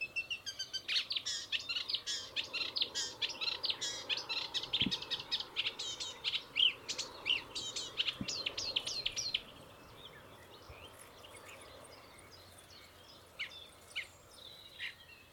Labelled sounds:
Marsh Warbler (Acrocephalus palustris)
- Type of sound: song